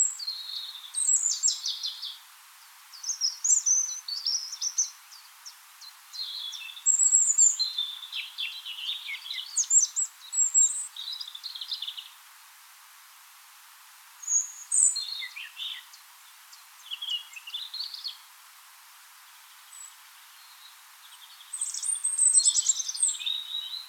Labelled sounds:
European Robin (Erithacus rubecula)
- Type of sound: song